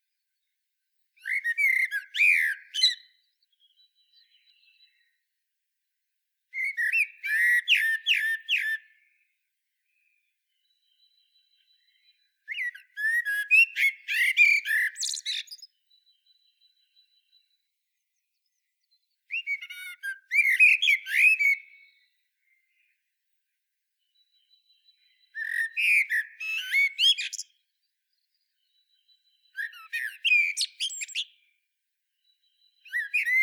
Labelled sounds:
Common Blackbird (Turdus merula)
- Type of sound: song